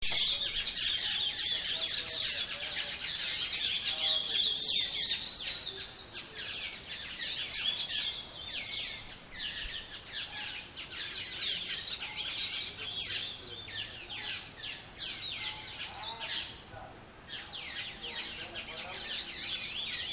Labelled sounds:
Blue-grey Tanager (Thraupis episcopus)
- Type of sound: song
- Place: Cortijo de San José, Sabaneta, Antioquia, Colombia
- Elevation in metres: 1700
- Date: 2014-11-17 14:33
- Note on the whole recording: A group of 6 individuals foraging on the tree (Fabacea)